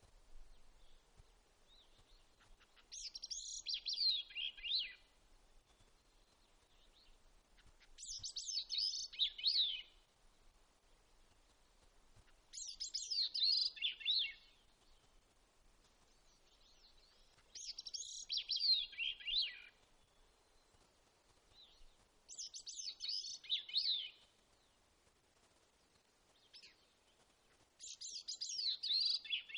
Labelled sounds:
Grey-cheeked Thrush (Catharus minimus)
- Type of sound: song